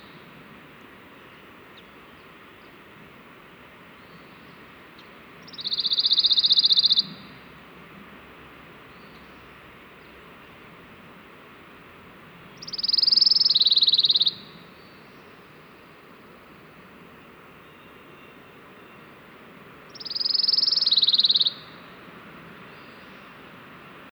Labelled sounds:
Pine Warbler (Setophaga pinus)
- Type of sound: song